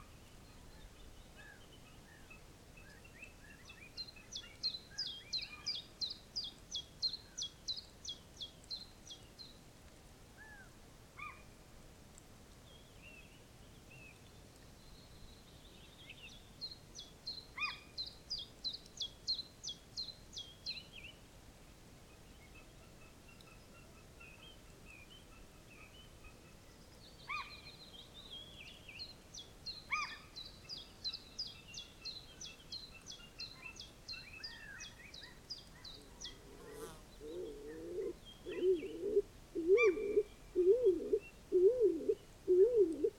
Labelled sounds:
Stock Dove (Columba oenas)
- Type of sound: song